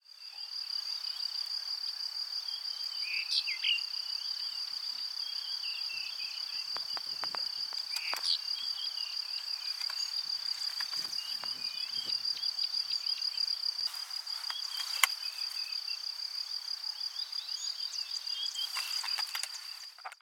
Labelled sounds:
Groundscraper Thrush (Turdus litsitsirupa)
- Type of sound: song
- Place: Kolwezi, Katanga, Congo (Democratic Republic)
- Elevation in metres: 1300
- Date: 2017-10-14 08:30
- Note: Habitat mambo scrub. Bird was on the ground in bare field. Recording modified to remove talking and electronic clicks